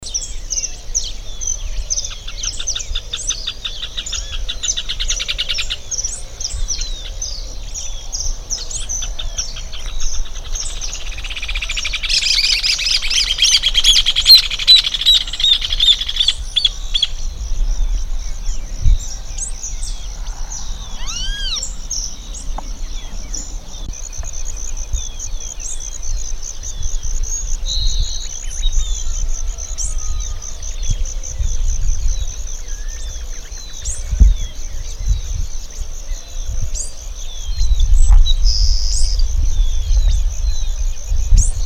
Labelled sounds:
Rufous Hornero (Furnarius rufus)
- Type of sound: song
- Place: Miramar, San Justo, Córdoba, Argentina
- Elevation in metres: 70
- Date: 2004-12-18 10:30